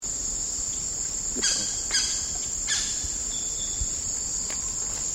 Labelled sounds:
Black-necked Red Cotinga (Phoenicircus nigricollis)
- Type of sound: call
- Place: Explor Napo Lodge (canopy walkway), Peru
- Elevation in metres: 110
- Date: 2008-11-29 09:00